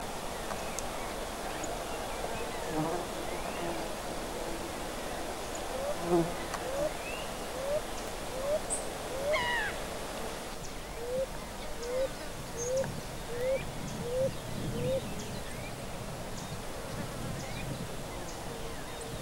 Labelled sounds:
Plain-breasted Ground Dove (Columbina minuta)
- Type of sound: song
- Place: Las Choapas, Vera Cruz, Mexico
- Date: 2003-04-06 17:00
- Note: ID certainty 100%. (Archiv. tape 161 side B track 23 seq. B)